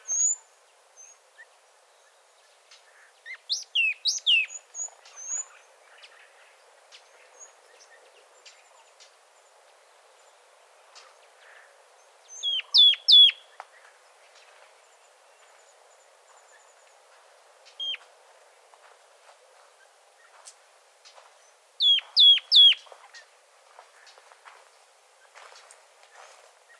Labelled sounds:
White-naped Tit (Machlolophus nuchalis)
- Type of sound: song